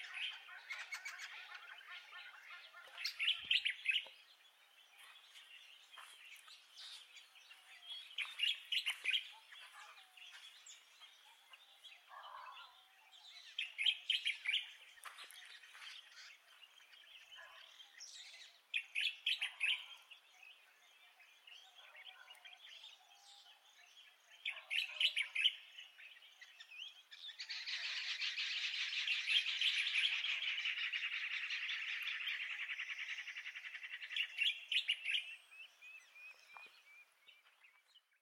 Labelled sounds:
Brown Babbler (Turdoides plebejus)
- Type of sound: call